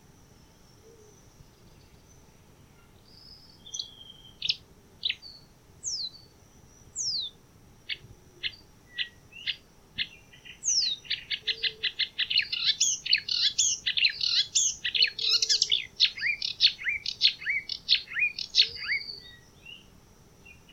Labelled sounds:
Marsh Warbler (Acrocephalus palustris)
- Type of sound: song